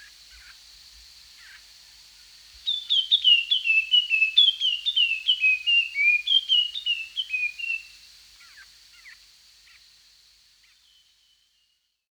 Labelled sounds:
Puff-throated Babbler (Pellorneum ruficeps)
- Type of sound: song